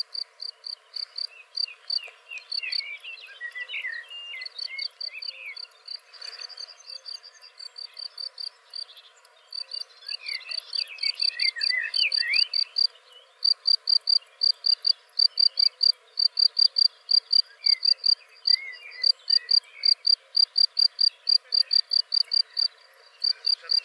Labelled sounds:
Field Cricket (Gryllus campestris)
- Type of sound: song